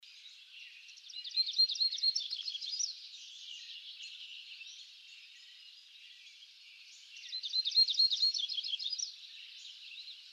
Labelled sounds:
Audubon's Warbler (Setophaga auduboni)
- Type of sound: song
- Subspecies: auduboni
- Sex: male
- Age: adult
- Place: Lower Penstemon CG, South Hills, Idaho, United States
- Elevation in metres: 2000
- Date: 2018-06-14 04:45
- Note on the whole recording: not seen; from high in conifers at dawn; rising last note odd; S. a. memorabilis of some taxonomies